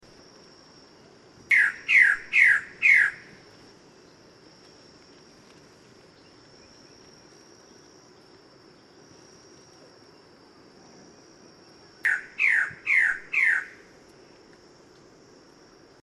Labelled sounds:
Magnificent Bird-of-paradise (Diphyllodes magnificus)
- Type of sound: call
- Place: Arfak Mountains, Vogelkop, Papua, Indonesia
- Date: 2009-07-29
- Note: Young male on display ground